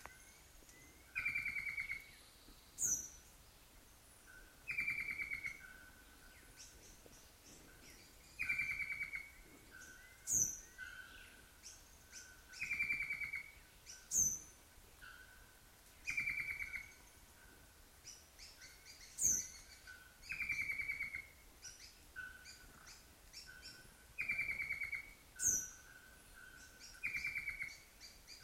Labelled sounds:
Speckle-breasted Antpitta (Cryptopezus nattereri)
- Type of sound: call